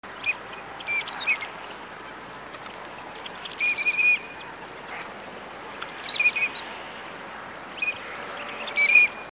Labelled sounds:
Yellow-billed Teal (Anas flavirostris)
- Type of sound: song
- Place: Huacarpay lake and wetlands - Cusco, Peru
- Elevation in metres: 3080